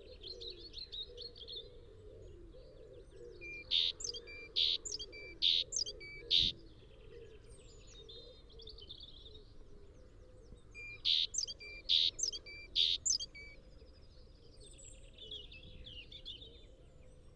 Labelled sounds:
Great Tit (Parus major)